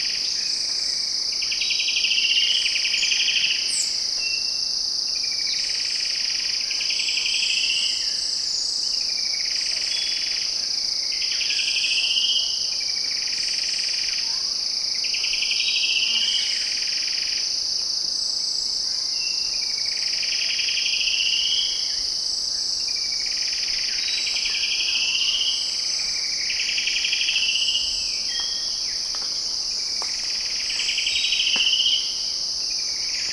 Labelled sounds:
Rufous-fronted Tailorbird (Orthotomus frontalis)
- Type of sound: song
- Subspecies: frontalis
- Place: Rajah Sikatuna NP, Bohol, Philippines
- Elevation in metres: 380
- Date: 2014-03-18 06:30
- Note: Along Loop trail singing close to a Rufous-tailed Jungle Flycatcher